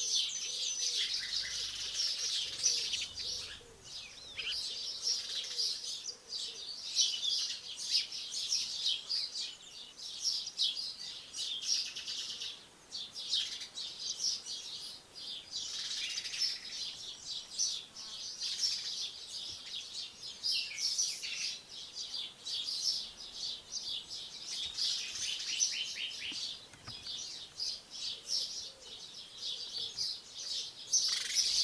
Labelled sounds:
House Sparrow (Passer domesticus)